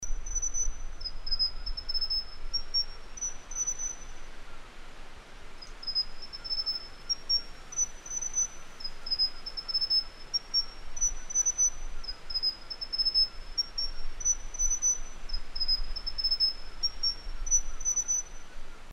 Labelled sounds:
Spotted Elachura (Elachura formosa)
- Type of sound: song
- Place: Eaglenest Wildlife Sanctuary, Arunachal Pradesh, India
- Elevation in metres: 1300
- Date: 2011-04-21 13:00